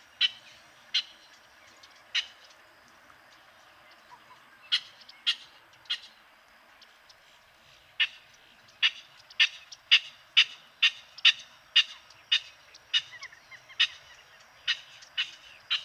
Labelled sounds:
King Rail (Rallus elegans)
- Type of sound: call